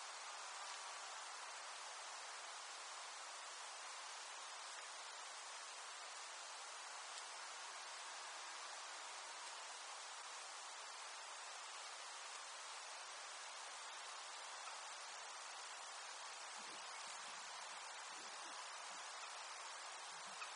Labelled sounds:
Wilson's Snipe (Gallinago delicata)
- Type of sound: call